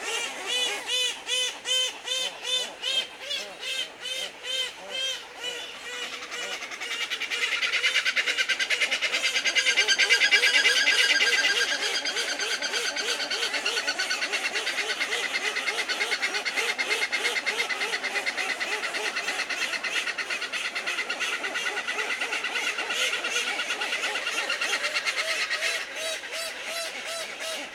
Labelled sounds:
Westland Petrel (Procellaria westlandica)